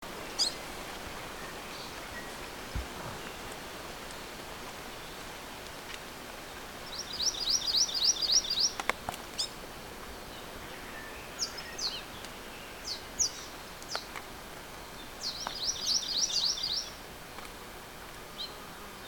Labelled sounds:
Anianiau (Magumma parva)
- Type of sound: call, song
- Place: Alaka'i Swamp trail, Kaua'i, Hawaii, United States
- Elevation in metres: 1150
- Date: 2010-06-11 09:00